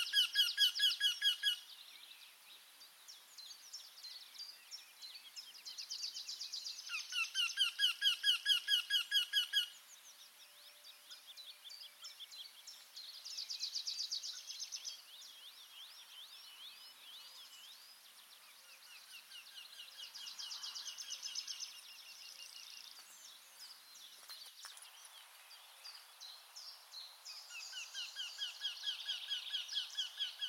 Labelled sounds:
Eurasian Wryneck (Jynx torquilla)
- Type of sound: song